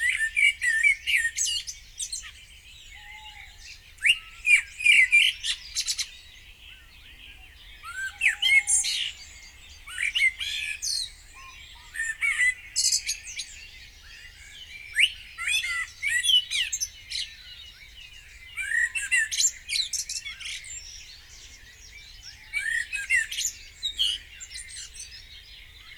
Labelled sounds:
Common Blackbird (Turdus merula)
- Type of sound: song